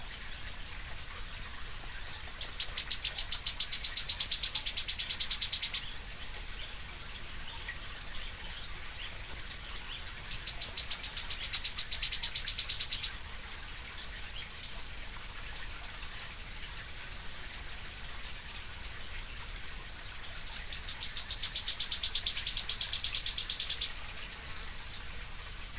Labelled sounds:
Sharp-tailed Streamcreeper (Lochmias nematura)